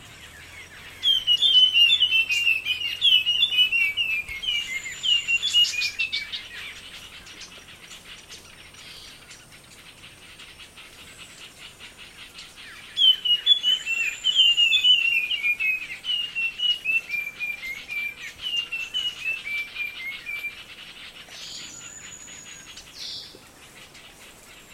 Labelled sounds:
Ochraceous Bulbul (Alophoixus ochraceus)
- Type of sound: call
- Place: Kaeng Krachan National Park, Ban Krang, KM 15-18, Phetchaburi, Thailand
- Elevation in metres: 320
- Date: 2013-12-11 12:00